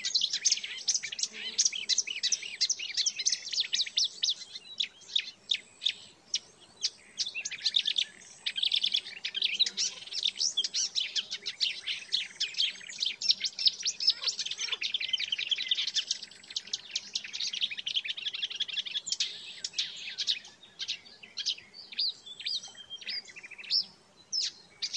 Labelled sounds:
Marsh Warbler (Acrocephalus palustris)